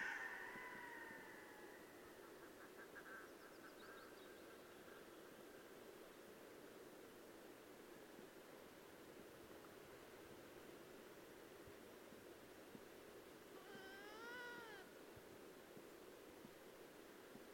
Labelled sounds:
Red-throated Loon (Gavia stellata)